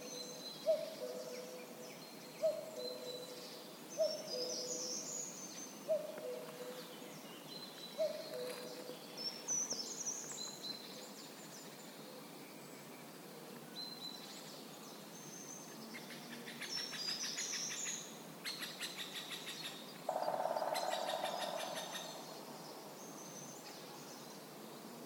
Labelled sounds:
Black Woodpecker (Dryocopus martius)